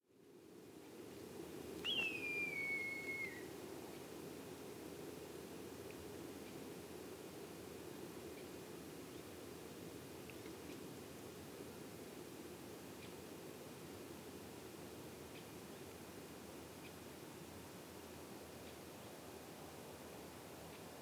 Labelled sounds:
Red Kite (Milvus milvus)
- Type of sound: call
- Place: Enzkreis (near Mühlacker), Karlsruhe, Baden-Württemberg, Germany
- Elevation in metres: 320
- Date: 2018-10-01 17:45
- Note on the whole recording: Two Red Kites perched on trees in field copse, some distance in-between; a third bird a bit more distant. Windy. High-pass filter 75 Hz 48 dB, 1000 Hz 6 dB. Cut 5 of 5